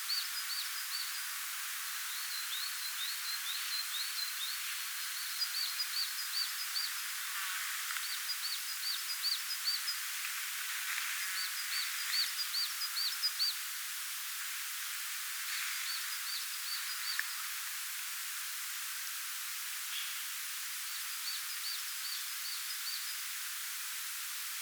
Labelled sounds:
Coal Tit (Periparus ater)
- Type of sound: song